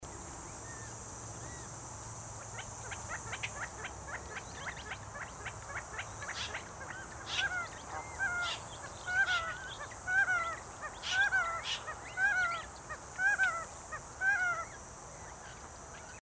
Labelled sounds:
Gambel's Quail (Callipepla gambelii)
- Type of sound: call, song
- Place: Veterans Oasis Park (near Chandler), Maricopa County, Arizona, United States
- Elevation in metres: 380
- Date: 2019-07-17 17:00